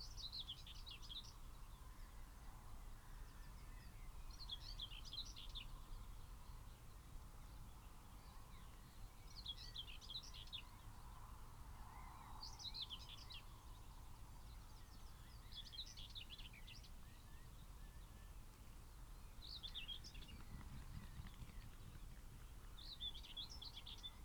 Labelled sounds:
Common Whitethroat (Curruca communis)
- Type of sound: song